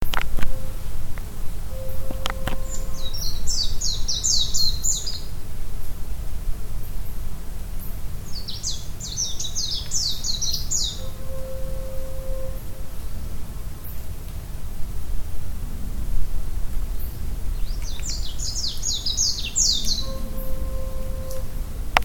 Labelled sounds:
Warbling White-eye (Zosterops japonicus)
- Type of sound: song
- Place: Amami National Forest Amami Island, Japan
- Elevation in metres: 250
- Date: 2013-06-06 14:30
- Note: Unseen . Full notes not taken